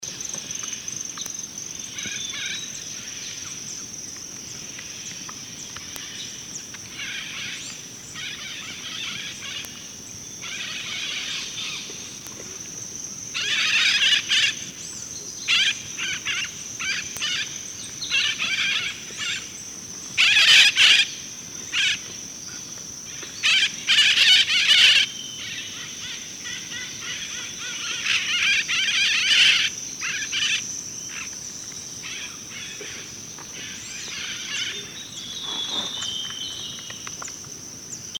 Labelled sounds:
Red-masked Parakeet (Psittacara erythrogenys)
- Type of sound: flight call
- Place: Manabí: Río Ayampe, Ecuador
- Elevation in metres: 25
- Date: 1990-12-30 6:45